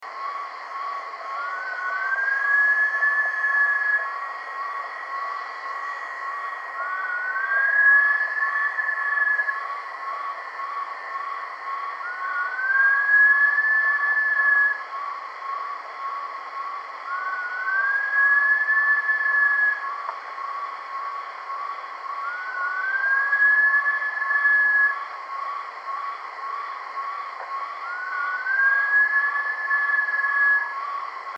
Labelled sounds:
Green-backed Kingfisher (Actenoides monachus)
- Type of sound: song
- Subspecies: monachus
- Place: Tambun, West Dumoga, North Sulawesi, Indonesia
- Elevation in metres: 160
- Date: 2017-08-10 16:14